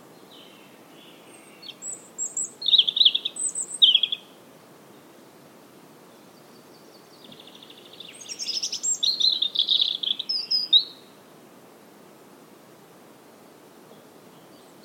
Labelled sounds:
European Robin (Erithacus rubecula)
- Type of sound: song